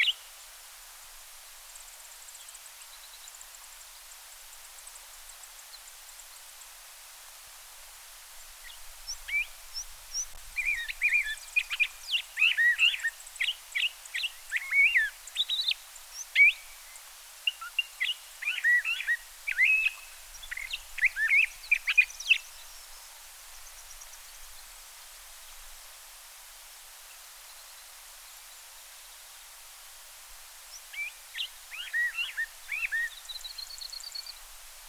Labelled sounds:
LeConte's Thrasher (Toxostoma lecontei)
- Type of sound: song